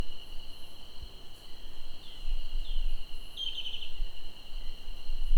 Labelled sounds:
Golden-faced Tyrannulet (Zimmerius chrysops)
- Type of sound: song
- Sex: male
- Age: adult
- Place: Andes, Heliconia, Antioquia, Colombia
- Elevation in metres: 1900
- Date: 2017-07-03 06:00
- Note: Male seen and heard on forest interior of andean pre montane forest, from understory. I amplify the cut